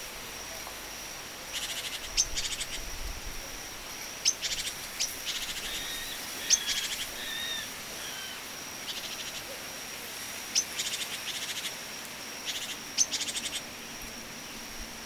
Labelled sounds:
Great Tit (Parus major)
- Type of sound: song